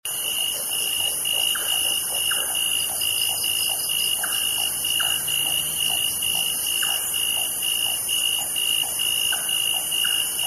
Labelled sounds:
Large-tailed Nightjar (Caprimulgus macrurus)
- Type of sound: call
- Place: KSNP; Kuala Selangor, Selangor, Malaysia
- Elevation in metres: 10
- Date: 2015-12-25 22:00